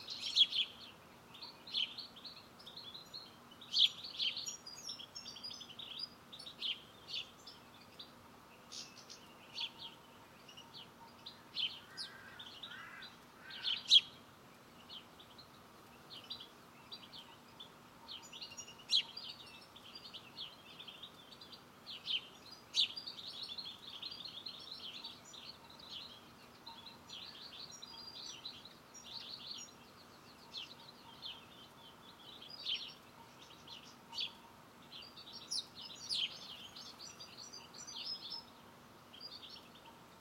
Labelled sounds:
House Sparrow (Passer domesticus)